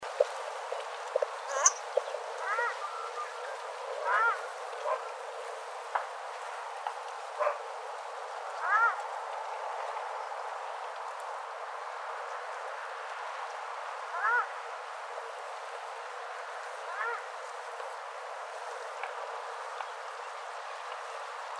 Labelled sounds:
Paradise Shelduck (Tadorna variegata)
- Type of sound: call
- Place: Travis Wetland Nature Sanctuary, Christchurch, South Island, New Zealand
- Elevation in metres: 10
- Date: 2010-03-09 11:30